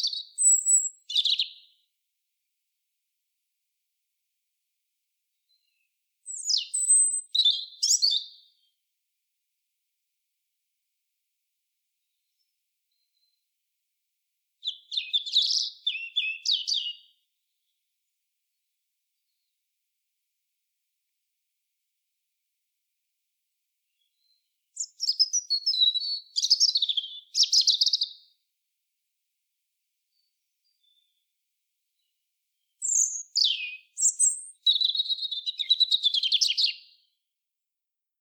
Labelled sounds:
European Robin (Erithacus rubecula)
- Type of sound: song